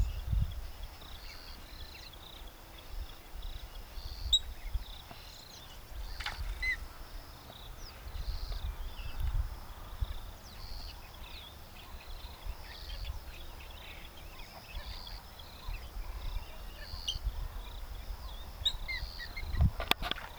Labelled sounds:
Little Grebe (Tachybaptus ruficollis)
- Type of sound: call